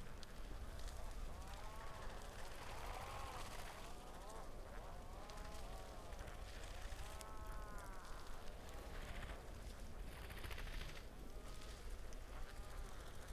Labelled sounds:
Atlantic Puffin (Fratercula arctica)
- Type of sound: call